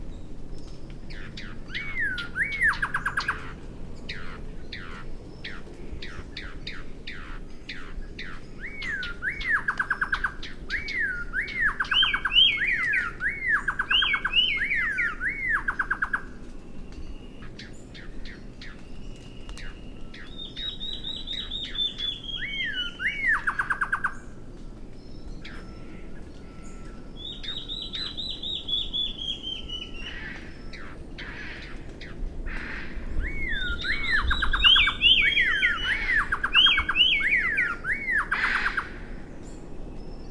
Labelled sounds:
Coraya Wren (Pheugopedius coraya)
- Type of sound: call, song
- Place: Tapirapé Aquirí National Forest, Brazil
- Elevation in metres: 220
- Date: 2021-08-16 07:00